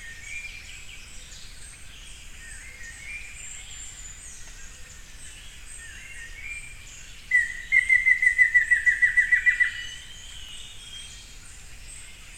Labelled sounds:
Mayan Antthrush (Formicarius moniliger)
- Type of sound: song